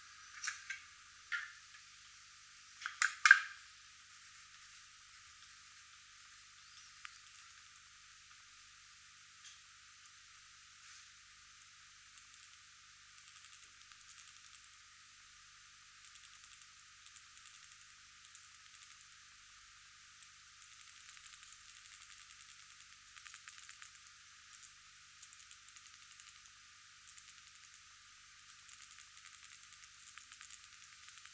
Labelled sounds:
Sickle-bearing Bush-cricket (Phaneroptera falcata)
- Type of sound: calling song